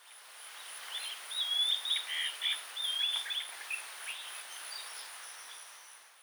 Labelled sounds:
Swallow-tailed Bee-eater (Merops hirundineus)
- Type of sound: call
- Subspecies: chrysolaimus
- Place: Kafountine, Bignona, Casamance, Senegal
- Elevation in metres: 2
- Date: 2019-05-17 18:45
- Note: Single bird calling while perched